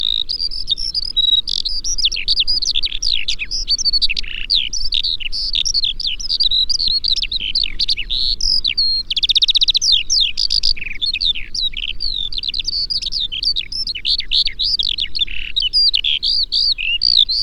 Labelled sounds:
Eurasian Skylark (Alauda arvensis)
- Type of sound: song
- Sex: male
- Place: Ryedale District (near Helperthorpe), North Yorkshire, England, United Kingdom
- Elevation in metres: 110
- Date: 2008-06-01 05:58
- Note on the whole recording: Skylark in song ... unfiltered ... parabolic reflector ... quite windy